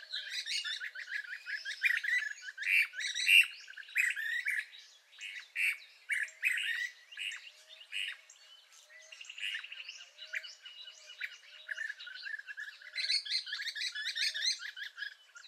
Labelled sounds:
Brown-crested Flycatcher (Myiarchus tyrannulus)